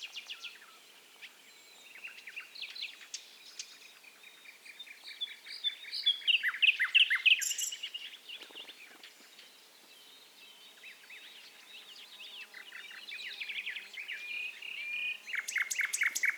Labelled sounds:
Common Nightingale (Luscinia megarhynchos)
- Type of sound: song